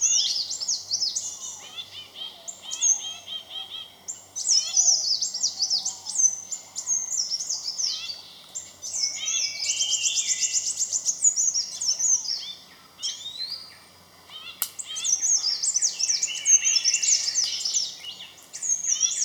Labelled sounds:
Ruby-cheeked Sunbird (Chalcoparia singalensis)
- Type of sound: song